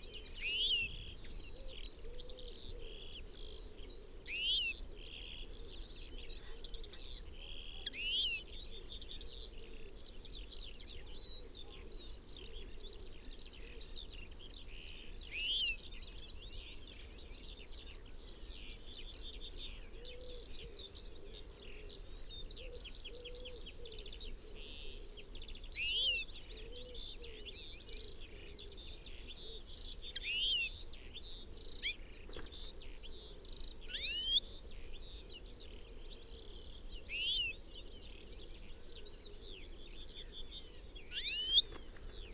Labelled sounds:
European Goldfinch (Carduelis carduelis)